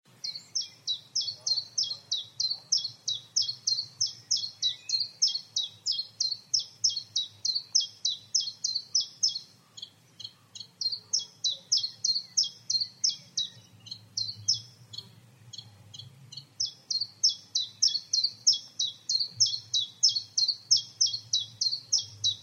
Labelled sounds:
Common Chiffchaff (Phylloscopus collybita)
- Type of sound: song
- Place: Geuldal - Mechelen tot Epen, Netherlands
- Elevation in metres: 50
- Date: 2011-06-12 18:00